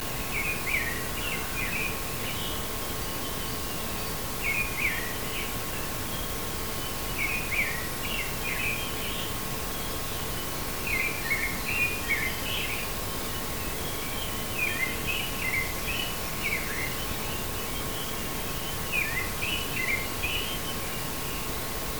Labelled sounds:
Abyssinian Thrush (Turdus abyssinicus)
- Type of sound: song
- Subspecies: nyikae
- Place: Kimhandu Hill, Sinzine camp, Uluguru South F.R, Morogoro Region, Tanzania
- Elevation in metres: 1710
- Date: 1993-11-09 05:44
- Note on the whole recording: Song, typical, four or five 'simple' notes repeated ever 2.5 to 3 seconds. A complex taxon and possible a composite of several taxa which deserves species rang!